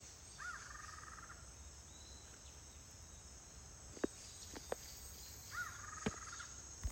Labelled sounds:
Black-crowned Antshrike (Thamnophilus atrinucha)
- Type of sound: song
- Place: Pipeline Road, Colón, Colón Province, Panama
- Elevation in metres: 60
- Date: 2022-10-30 14:00
- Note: Pipeline Road at Quebrada Juan Grande